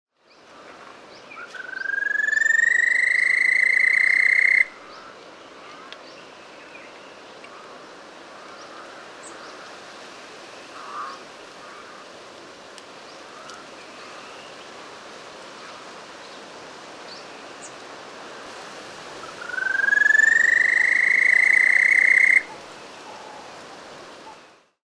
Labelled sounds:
Scaly-throated Honeyguide (Indicator variegatus)
- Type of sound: song
- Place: Jellis' Farm (Lazy J Ranch), Lusaka, Zambia
- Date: 2016-09-24 10:00